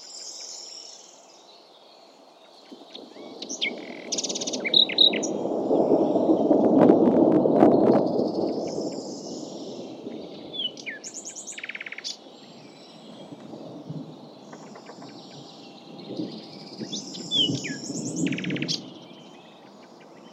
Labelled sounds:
Common Nightingale (Luscinia megarhynchos)
- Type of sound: song